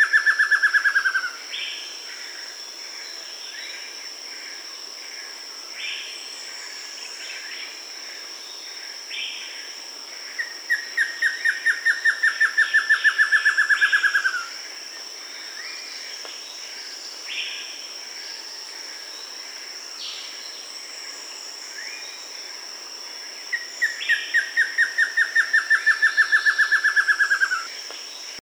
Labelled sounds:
Scarlet-rumped Trogon (Harpactes duvaucelii)
- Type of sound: song